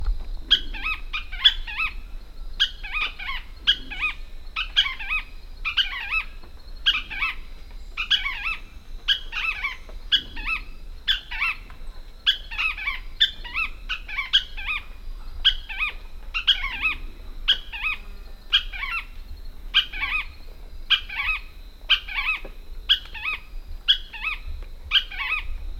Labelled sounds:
Ruddy Spinetail (Synallaxis rutilans)
- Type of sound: duet, song
- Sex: female, male
- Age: adult
- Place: Riberalta (near Etapa), Vaca Diez, Departamento del Beni, Bolivia
- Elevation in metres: 170
- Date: 2021-08-19 07:19